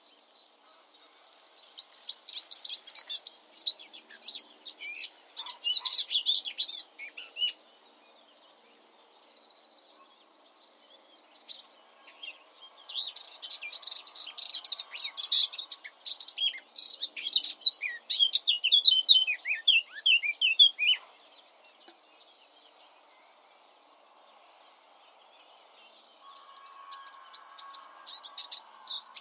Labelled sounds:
Eurasian Blackcap (Sylvia atricapilla)
- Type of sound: song